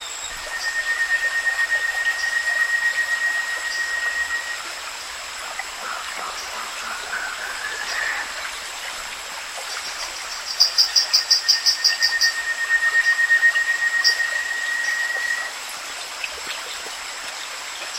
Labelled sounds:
Shining Flycatcher (Myiagra alecto)
- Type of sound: song
- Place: Weda, Central Halmahera, North Maluku, Indonesia
- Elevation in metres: 200
- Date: 2013-09-16 14:30
- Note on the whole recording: Filtered for water noise